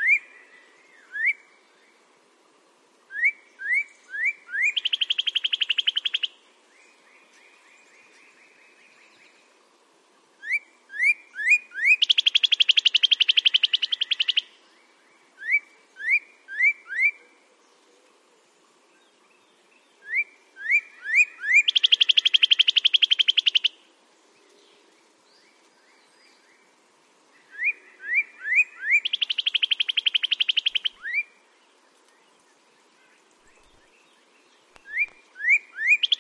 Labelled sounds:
Northern Cardinal (Cardinalis cardinalis)
- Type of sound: song